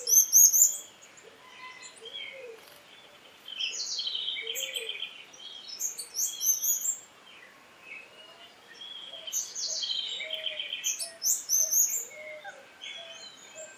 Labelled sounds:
Crowned Slaty Flycatcher (Griseotyrannus aurantioatrocristatus)
- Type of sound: song